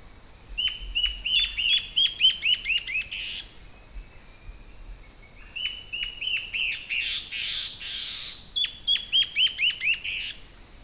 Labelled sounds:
Peruvian Warbling Antbird (Hypocnemis peruviana)
- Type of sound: song